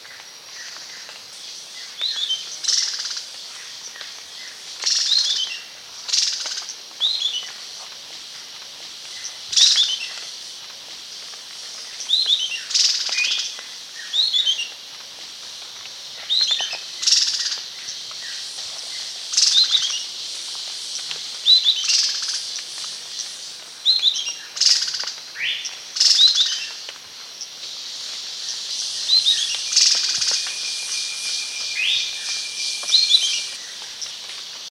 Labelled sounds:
Scaled Antbird (Drymophila squamata)